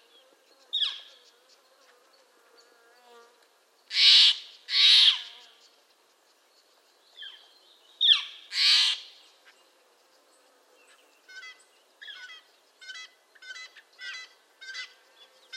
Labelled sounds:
Steller's Jay (Cyanocitta stelleri)
- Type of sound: call